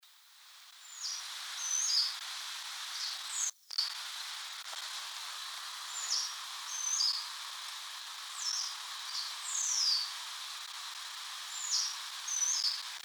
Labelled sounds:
White-naped Brushfinch (Atlapetes albinucha)
- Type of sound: song
- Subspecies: gutturalis
- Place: Alrededores de Roncesvalles_Tolima, Colombia
- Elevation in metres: 2800
- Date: 2000-01-11 11:09